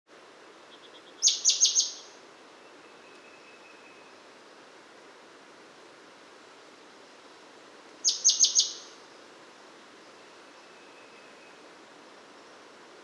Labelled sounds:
Rufous Scrubbird (Atrichornis rufescens)
- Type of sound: Song
- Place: Lamington NP, Australia
- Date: 2011-12-28 07:33